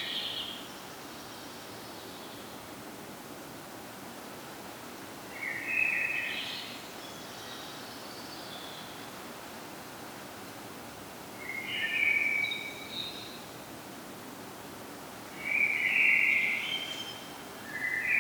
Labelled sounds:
Common Blackbird (Turdus merula)
- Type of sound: song